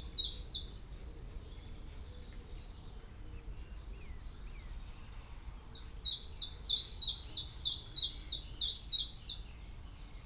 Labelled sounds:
Common Chiffchaff (Phylloscopus collybita)
- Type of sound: song